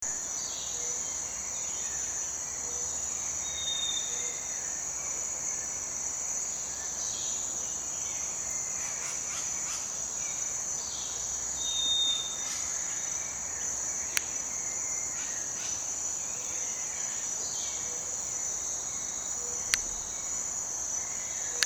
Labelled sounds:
Tawny-crowned Greenlet (Tunchiornis ochraceiceps)
- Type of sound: call
- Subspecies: pallidipectus
- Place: Río Santiago Nature Resort, Masica, Atlántida, Honduras
- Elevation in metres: 160
- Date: 2016-07-14 01:00
- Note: Its the wistling sound in the background